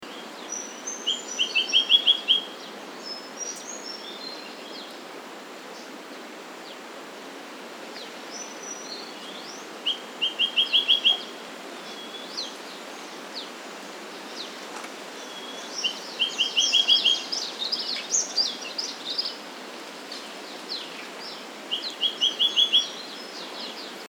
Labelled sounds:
Broad-billed Flycatcher (Myiagra ruficollis)
- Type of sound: song
- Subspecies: ruficollis
- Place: Tanahjampea island, Indonesia
- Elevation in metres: 25
- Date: 2013-10-16 11:15